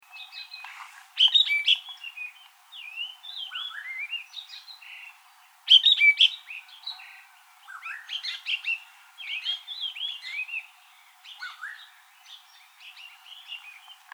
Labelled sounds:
Chestnut Bulbul (Hemixos castanonotus)
- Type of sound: song
- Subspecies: canipennis
- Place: 梅家坞 (near Hangzhou Shi), Zhejiang Sheng, China
- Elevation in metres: 120
- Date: 2012-05-29 07:30